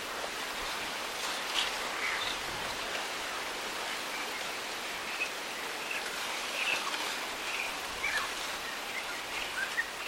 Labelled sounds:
Grey Friarbird (Philemon kisserensis)
- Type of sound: call